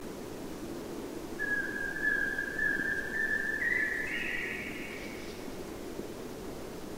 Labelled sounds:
Eurasian Pygmy Owl (Glaucidium passerinum)
- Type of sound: call
- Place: Inkoo, Orslandet, Finland
- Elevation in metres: 5
- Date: 2009-12-13 09:50